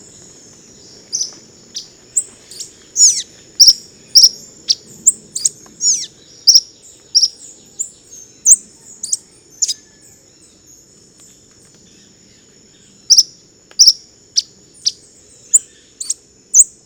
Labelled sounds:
Scaly-breasted Hummingbird (Phaeochroa cuvierii)
- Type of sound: song